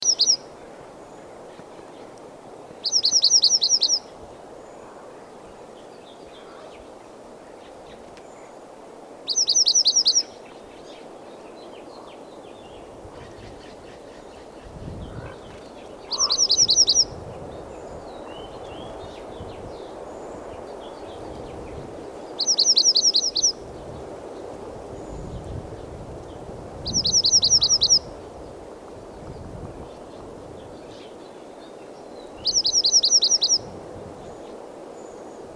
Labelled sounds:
Dark-eyed Junco (Junco hyemalis)
- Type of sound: song
- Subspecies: dorsalis
- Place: Prescott National Forest (near Prescott), Yavapai, Arizona, United States
- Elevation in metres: 1700
- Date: 2014-03-04 14:00
- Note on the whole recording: Singing from a Ponderosa Pine